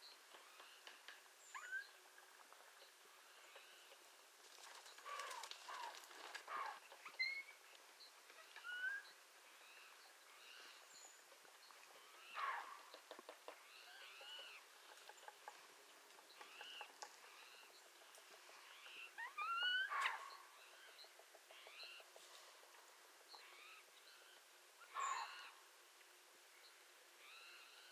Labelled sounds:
Eared Quetzal (Euptilotis neoxenus)
- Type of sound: call